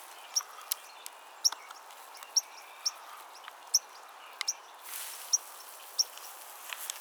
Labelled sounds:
White-crowned Sparrow (Zonotrichia leucophrys)
- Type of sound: call
- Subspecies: gambelii
- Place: Riverbend Ponds Natural Area (near Fort Collins), Larimer County, Colorado, United States
- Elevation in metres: 1500
- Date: 2020-11-06 17:00